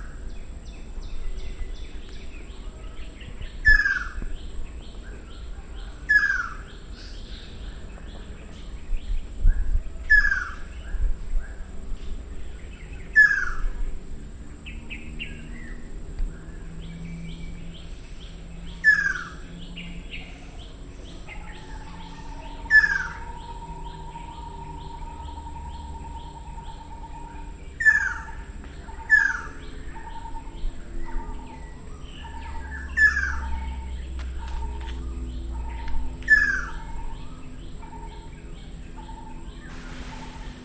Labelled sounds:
Ruddy Kingfisher (Halcyon coromanda)
- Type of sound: song